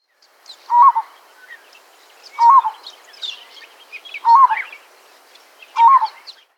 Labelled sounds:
Peaceful Dove (Geopelia placida)
- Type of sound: song
- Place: Bowra Station, near Cunnamulla, Queensland, Australia
- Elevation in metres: 200
- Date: 2015-10-15 09:30